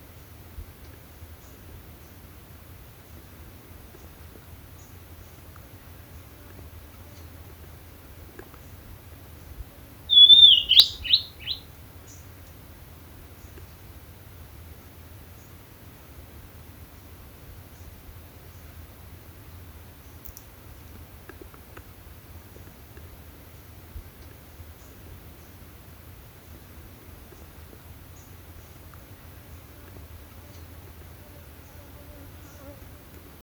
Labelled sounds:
White-throated Wren-Babbler (Napothera pasquieri)